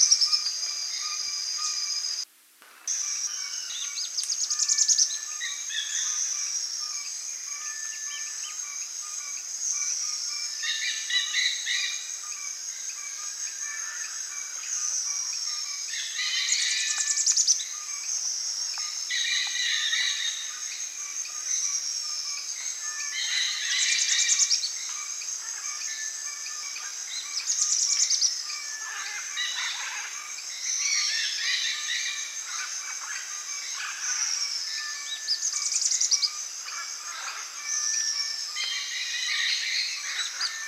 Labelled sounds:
White-eyed Stipplethroat (Epinecrophylla leucophthalma)